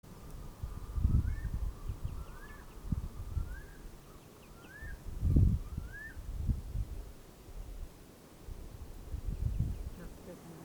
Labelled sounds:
Black-throated Loon (Gavia arctica)
- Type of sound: call
- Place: Purovsky District, Yamalo-Nenets Autonomous Okrug, Russian Federation
- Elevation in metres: 60
- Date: 2018-06-05 19:30